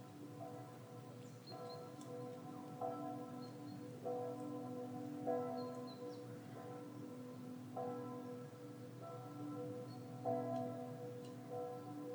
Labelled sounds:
Great Tit (Parus major)